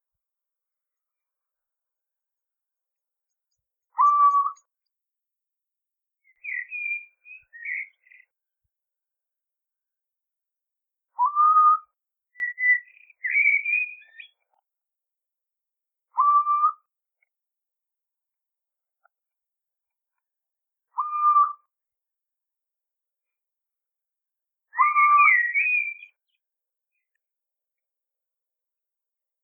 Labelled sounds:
Little Owl (Athene noctua)
- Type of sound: song